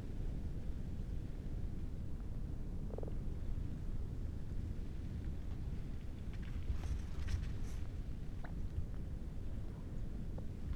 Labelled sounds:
Common Frog (Rana temporaria)
- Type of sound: advertisement call